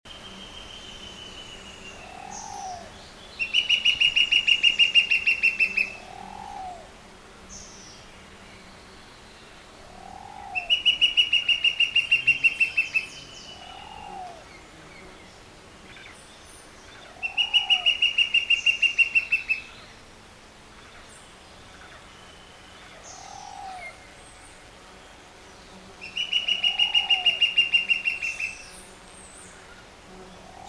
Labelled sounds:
Western Fire-eye (Pyriglena maura)
- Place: PNN Cueva de los Guácharos, Colombia
- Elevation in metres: 1810
- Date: 2000-01-11